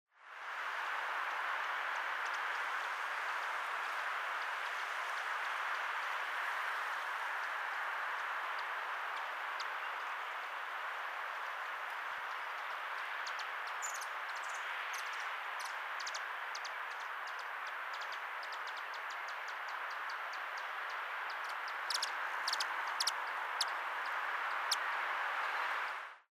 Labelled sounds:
Lucifer Sheartail (Calothorax lucifer)
- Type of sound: call
- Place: Laguna Meadows Trail, Big Bend National Park, Brewster Co., Texas, United States
- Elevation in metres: 2000
- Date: 2011-06-22 14:04